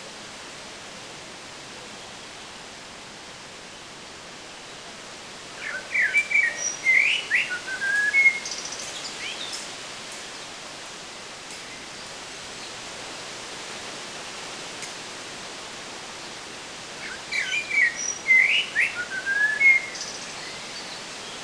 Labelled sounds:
Common Blackbird (Turdus merula)
- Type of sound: song